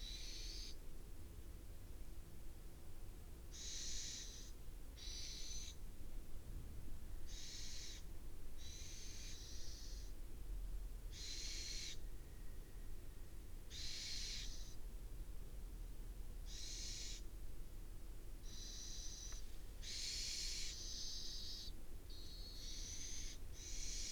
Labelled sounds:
Little Owl (Athene noctua)
- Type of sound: call